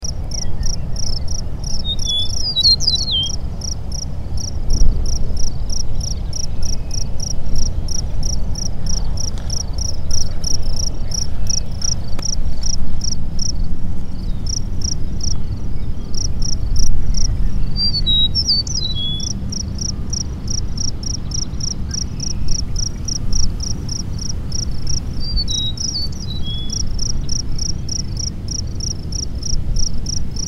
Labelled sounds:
Eastern Meadowlark (Sturnella magna)
- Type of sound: song
- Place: Lake Ladora, Rocky Mtn Arsenal WR, Adams County, Colorado, United States
- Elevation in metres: 1600
- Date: 2016-06-14 09:30
- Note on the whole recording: Mostly typical, natural song from vagrant in field with Westerns, north of the lake